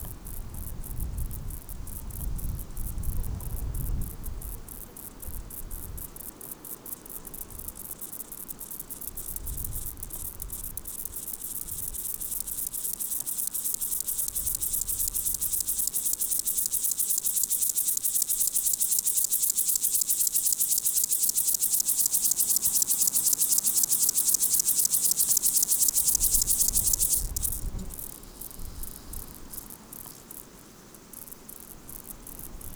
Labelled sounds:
Chorthippus apricarius
- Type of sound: courtship song